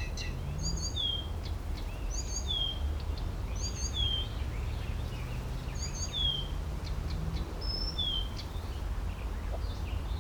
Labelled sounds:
Blyth's Reed Warbler (Acrocephalus dumetorum)
- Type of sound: song